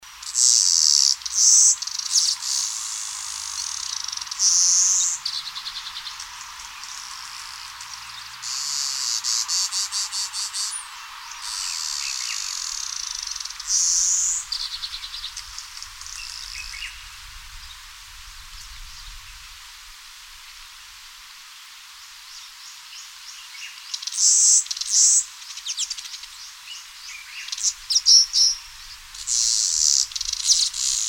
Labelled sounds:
Southern Masked Weaver (Ploceus velatus)
- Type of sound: song
- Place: Dona Alice - Costa do Sol, Maputo, Mozambique
- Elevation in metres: 10
- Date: 2018-11-25 11:00